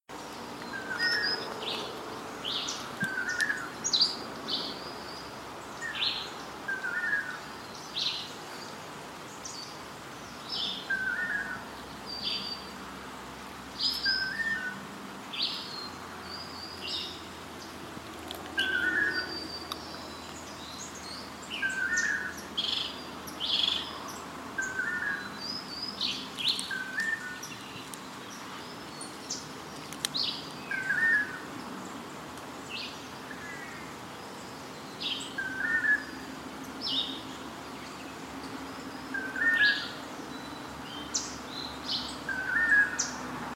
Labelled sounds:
Long-tailed Manakin (Chiroxiphia linearis)
- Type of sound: song
- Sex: male
- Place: Rancho Ania, Provincia de Guanacaste, Costa Rica
- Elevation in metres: 150
- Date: 2019-03-08 08:00
- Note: Finca La Fortuna, at least 10 males present